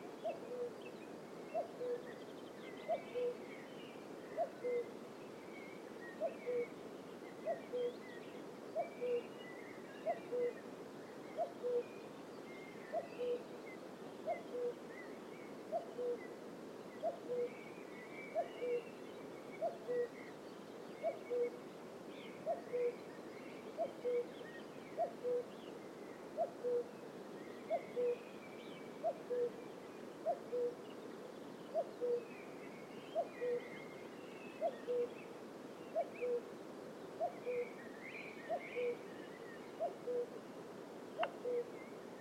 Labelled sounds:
Common Cuckoo (Cuculus canorus)